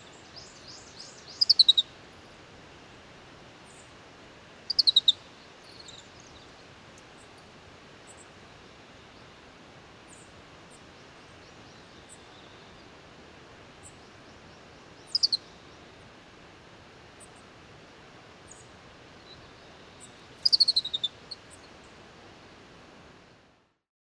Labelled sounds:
Yellow-breasted Greenfinch (Chloris spinoides)
- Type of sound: call